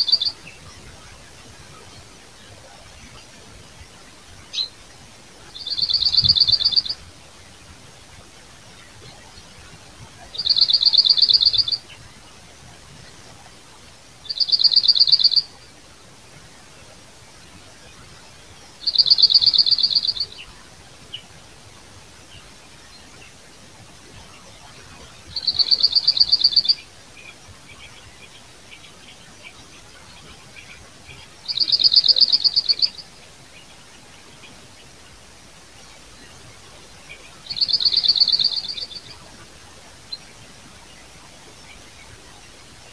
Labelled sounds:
Cirl Bunting (Emberiza cirlus)
- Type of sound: song